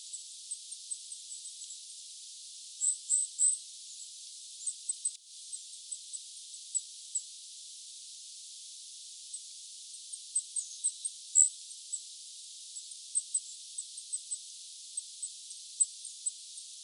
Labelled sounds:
Goldcrest (Regulus regulus)
- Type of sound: call